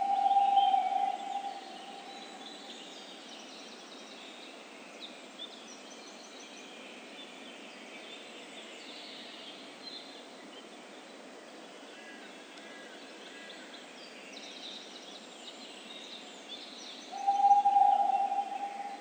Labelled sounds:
Tawny Owl (Strix aluco)
- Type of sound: song